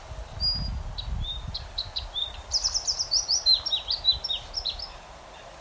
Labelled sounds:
Bluethroat (Luscinia svecica)
- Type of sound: mimicry/imitation, song
- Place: Hensies, Hainaut, Wallonie, Belgium
- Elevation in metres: 10
- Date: 2021-04-08 10:31
- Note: Recorded with iPhone 7, imitation of Phylloscopus trochilus